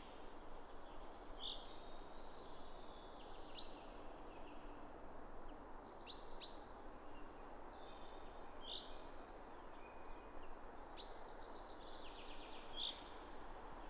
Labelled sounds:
Common Chaffinch (Fringilla coelebs)
- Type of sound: call